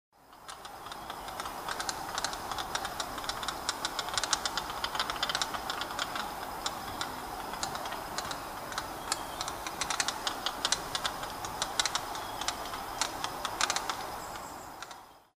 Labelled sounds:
Toucan Barbet (Semnornis ramphastinus)
- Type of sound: calls or bill clapping
- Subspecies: ramphastinus
- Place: Pichincha: 1-4 km SSW of Tandayapa, Ecuador
- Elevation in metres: 1900